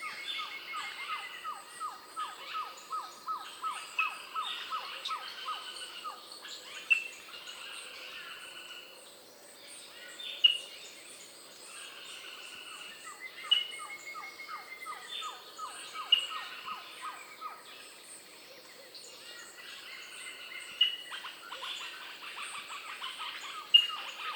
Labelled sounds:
Slaty Bristlefront (Merulaxis ater)